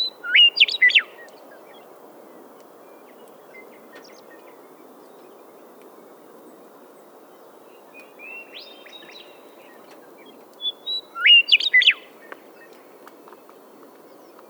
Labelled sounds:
Western Meadowlark (Sturnella neglecta)